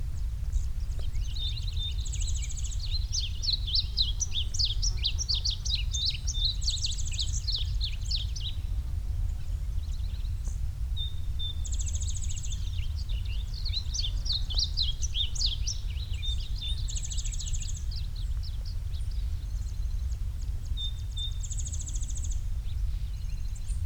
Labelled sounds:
Varied Bunting (Passerina versicolor)
- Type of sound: song
- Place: Green Valley, Pima County, Arizona, United States
- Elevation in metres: 1200
- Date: 2018-08-14 10:00